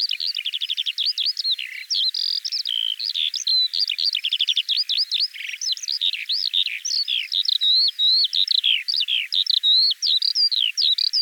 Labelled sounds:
Eurasian Skylark (Alauda arvensis)
- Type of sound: song